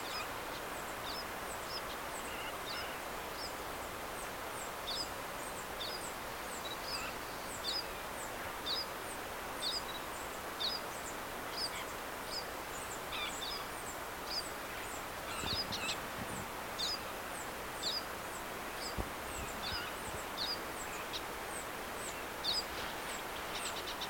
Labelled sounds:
Hooded Siskin (Spinus magellanicus)
- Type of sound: flight call
- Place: Finca La Judea, Vereda Pedregales Alto, Génova, Quindio, Colombia
- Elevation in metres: 3300
- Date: 2009-04-11 16:00